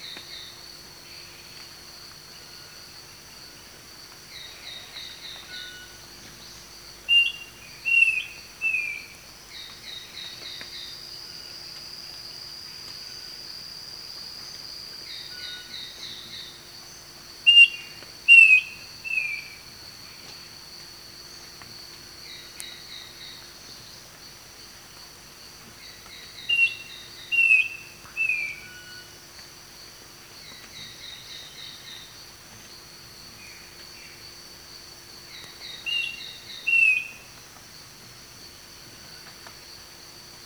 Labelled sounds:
Chestnut-backed Antbird (Poliocrania exsul)
- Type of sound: song